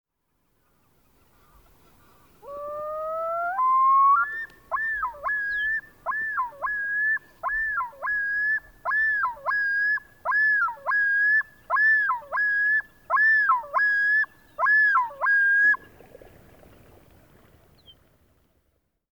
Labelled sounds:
Common Loon (Gavia immer)
- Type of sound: call, song
- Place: Northeast, Iceland
- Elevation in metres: 280
- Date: 1996-06-09 04:00